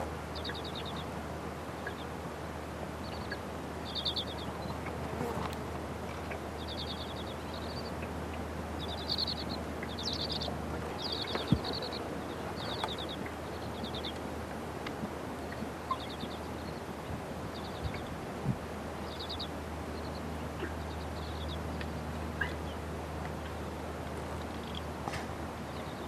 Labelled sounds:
Pink-billed Lark (Spizocorys conirostris)
- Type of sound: flight call
- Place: Cradock, Stormberg District, Eastern Cape, South Africa
- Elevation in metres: 1200
- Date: 2017-05-20 08:30
- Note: Birds seen calling overhead and some on the ground on a Karoo plain on top of a mountain